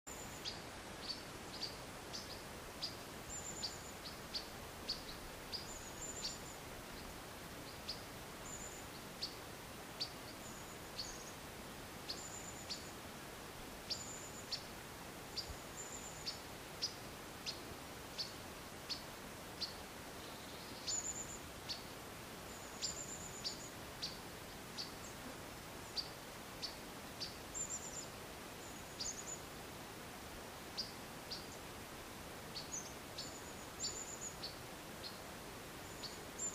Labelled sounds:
European Pied Flycatcher (Ficedula hypoleuca)
- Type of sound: call
- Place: observatorio del acebrón, el rocío, huelva, andalucía, Spain
- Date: 2015-10-02